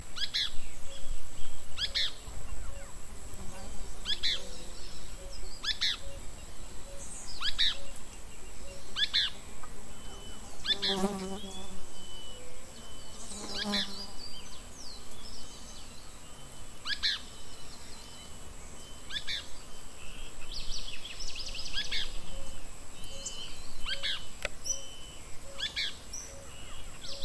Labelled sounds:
Pale-breasted Spinetail (Synallaxis albescens)
- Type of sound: song
- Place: Paquiló, Beltrán, Cundinamarca, Colombia
- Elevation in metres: 280
- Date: 2017-11-30 17:56